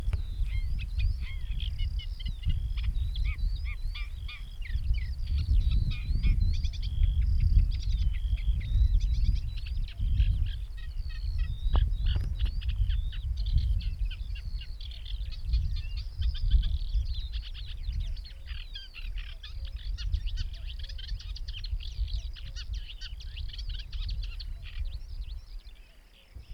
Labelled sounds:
Sedge Warbler (Acrocephalus schoenobaenus)
- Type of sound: song
- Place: Gmina Góra (near Radosław), górowski, Dolnośląskie, Poland
- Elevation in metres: 80
- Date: 2020-05-13 16:00